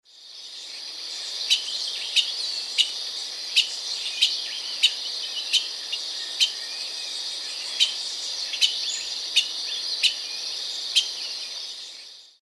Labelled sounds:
White-lined Tanager (Tachyphonus rufus)
- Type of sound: call
- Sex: female
- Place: Zamora-Chinchipe: Tapichalaca-Zumba road, Ecuador
- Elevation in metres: 1100